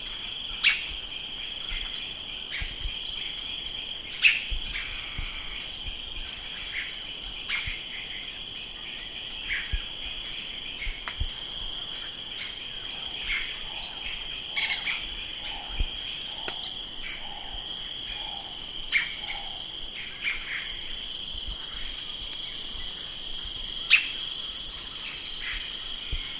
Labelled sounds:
Grey-headed Greenbul (Phyllastrephus poliocephalus)
- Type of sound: call
- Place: Bakossi NP--Kodmin Forest, Cameroon
- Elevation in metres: 1500
- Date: 2017-12-05 09:00
- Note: Calls from a flock in submontane forest. These individuals were actively moving and foraging through the subcanopy, and became agitated just after this recording was made when an Accipiter erythropus came to inspect the flock